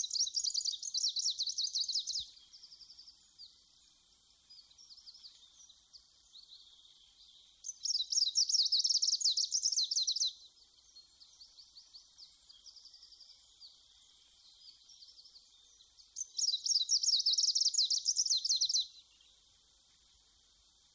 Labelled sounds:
Greenish Warbler (Phylloscopus trochiloides)
- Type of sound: song